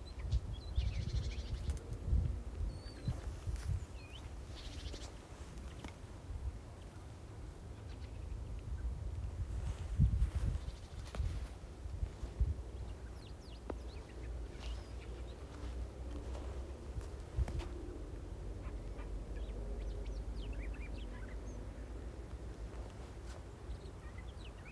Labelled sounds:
Siberian Rubythroat (Calliope calliope)
- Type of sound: subsong